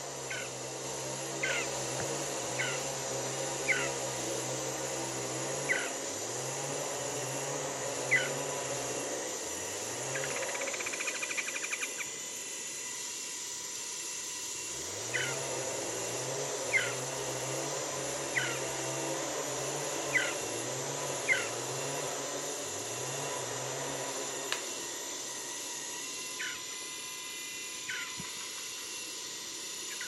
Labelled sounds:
Hombron's Kingfisher (Actenoides hombroni)
- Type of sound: call
- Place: PICOP, Bislig, Mindanao, Philippines
- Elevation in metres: 160
- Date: 2016-05-29 08:00